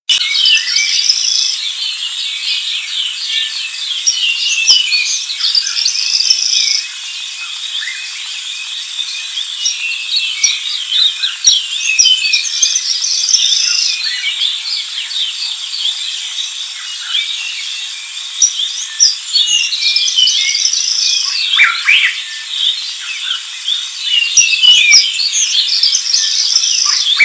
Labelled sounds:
Moreau's Sunbird (Cinnyris moreaui)
- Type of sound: song
- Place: Chervemba-area_unspecified_meters, Ndundulu Forest, Udzungwa Mts, Tanzania
- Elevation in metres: 2130
- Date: 1991-12-03 05:54
- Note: Poor recording - listen for the five series of fast "serinus-like" song